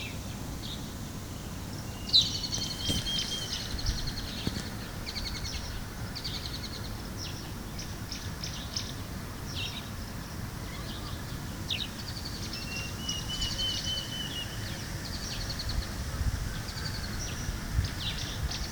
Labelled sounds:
Diederik Cuckoo (Chrysococcyx caprius)
- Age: adult
- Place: University Campus, Maiduguri, Borno, Nigeria
- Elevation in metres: 340
- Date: 2020-09-06 14:30